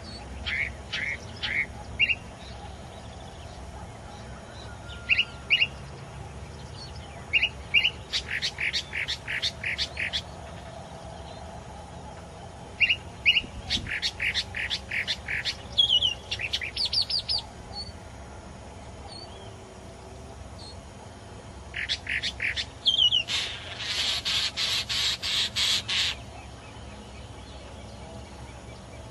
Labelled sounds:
Chalk-browed Mockingbird (Mimus saturninus)
- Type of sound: song